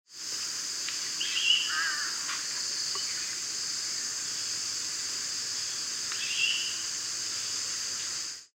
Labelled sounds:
Andaman Cuckooshrike (Coracina dobsoni)
- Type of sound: call
- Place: Mount Harriet NP, South Andaman County, Andaman and Nicobar Islands, India
- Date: 2017-04-23 9:00
- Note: ID certainty 60%. This recording was made only 15' after seeing this species, but it actually looks more like a Large Cuckooshrike call on sonogram (simpler structure, lack of high-pitched elements at start and only reaching c.3,5kHz). Such coincidence may seem unlikely, but the possibility that also Large Cuckooshrike was around can't be excluded